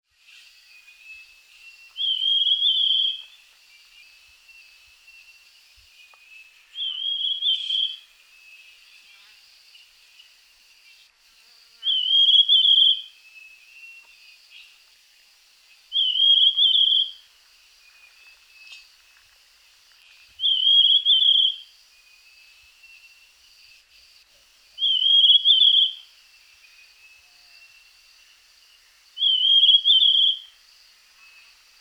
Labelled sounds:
Grey Tit-Flycatcher (Myioparus plumbeus)
- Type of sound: song
- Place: Budongo Forest, Uganda
- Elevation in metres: 1100
- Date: 2015-03-14 07:05
- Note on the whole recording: Singing from an exposed perch 4 meters from the ground. Habitat: secondary evergreen forest